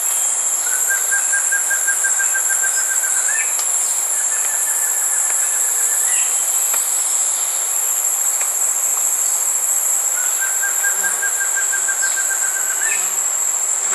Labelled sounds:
Black-crowned Antshrike (Thamnophilus atrinucha)
- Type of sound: song
- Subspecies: atrinucha
- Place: Playa de Oro, Esmeraldas Province, Ecuador
- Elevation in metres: 160
- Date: 2012-03-24 8:34